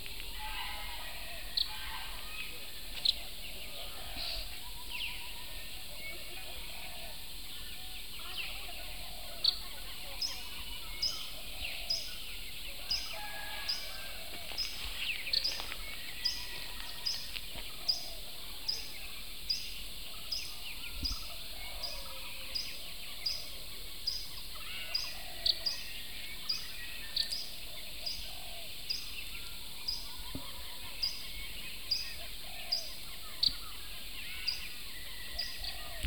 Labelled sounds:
Buff-throated Warbler (Phylloscopus subaffinis)
- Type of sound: call
- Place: track to Yay Ayekan reservoir, near Kalaw, Myanmar
- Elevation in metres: 1400
- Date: 2019-02-19 08:37
- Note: Soft trrip calls from a foraging bird in the roadside